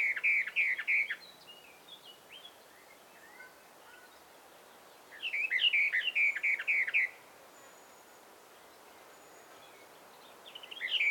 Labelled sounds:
Western Orphean Warbler (Curruca hortensis)
- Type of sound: song